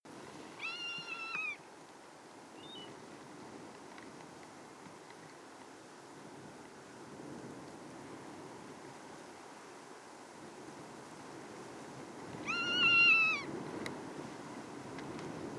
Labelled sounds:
Rough-legged Buzzard (Buteo lagopus)
- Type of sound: call
- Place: Allaikhovsky District, Sakha Republic, Russian Federation
- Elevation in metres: 10
- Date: 2017-07-09 16:00